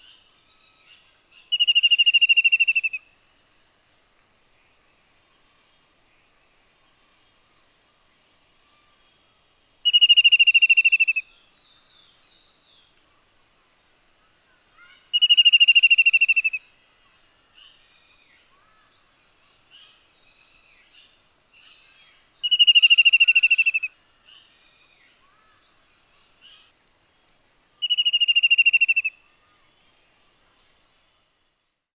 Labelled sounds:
White-throated Kingfisher (Halcyon smyrnensis)